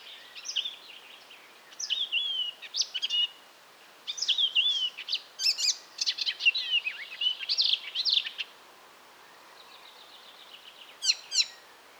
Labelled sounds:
Icterine Warbler (Hippolais icterina)
- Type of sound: song